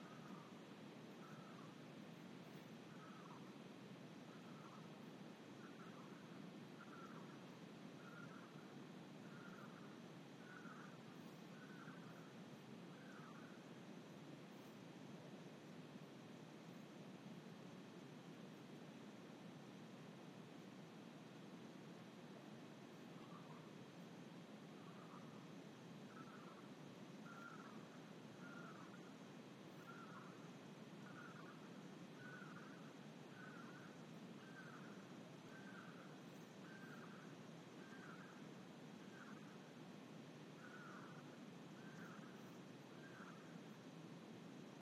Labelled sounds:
Asian Koel (Eudynamys scolopaceus)
- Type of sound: call, song
- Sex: male
- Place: Morotai, c km3 north of Sidowa, North Maluku, Indonesia
- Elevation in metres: 170
- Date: 2014-09-07 06:50